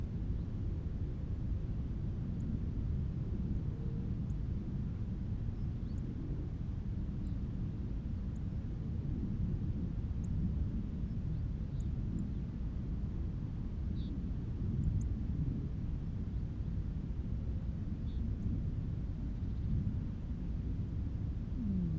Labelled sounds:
Little Bunting (Emberiza pusilla)
- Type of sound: flight call
- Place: Wellerlooi, Bergen, Hamert, Pikmeeuwenwater, Netherlands
- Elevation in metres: 30
- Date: 2022-10-21 10:28